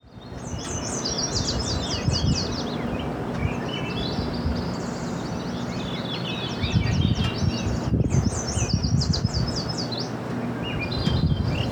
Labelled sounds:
Veery (Catharus fuscescens)
- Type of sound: song
- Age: adult
- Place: CR 70, Routt County, Colorado, United States
- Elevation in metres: 2000
- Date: 2022-06-10 20:58